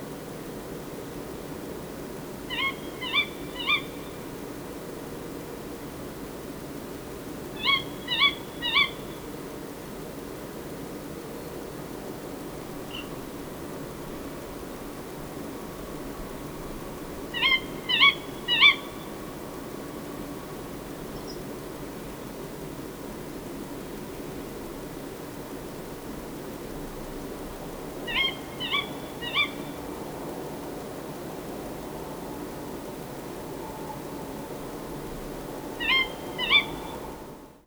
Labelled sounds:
Tawny Owl (Strix aluco)
- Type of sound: call